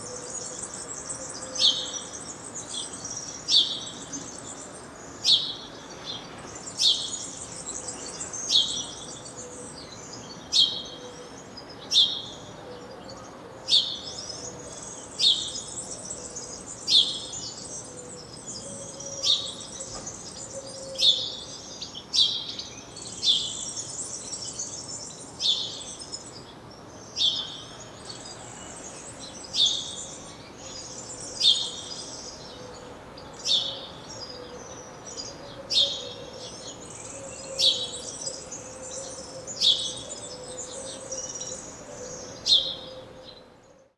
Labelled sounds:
House Sparrow (Passer domesticus)
- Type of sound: call